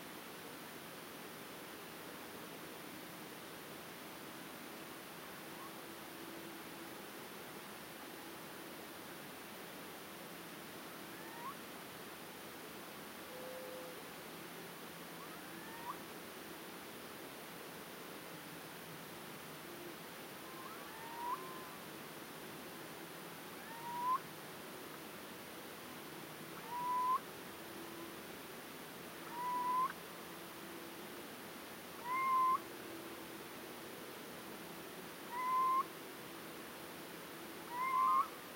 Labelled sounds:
Little Owl (Athene noctua)
- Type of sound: call